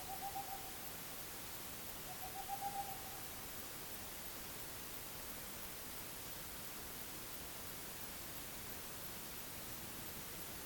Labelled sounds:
Boreal Owl (Aegolius funereus)